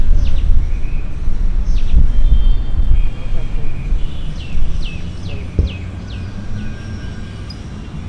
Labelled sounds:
Scrub Blackbird (Dives warczewiczi)
- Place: Lima District (near Lima), Lima, Provincia de Lima, Peru
- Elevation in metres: 140
- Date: 2021-12-10 10:00